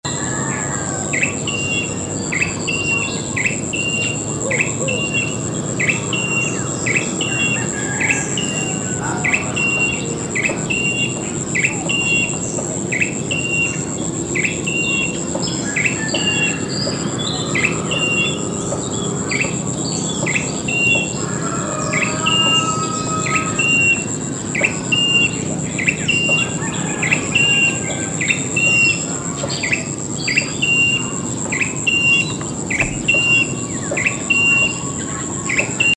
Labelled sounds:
Trilling Tailorbird (Orthotomus chloronotus)
- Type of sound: call
- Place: Paoay Lake, Ilocos Norte Province, Luzon, Philippines
- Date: 2009-01-02
- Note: bird repeatedly calling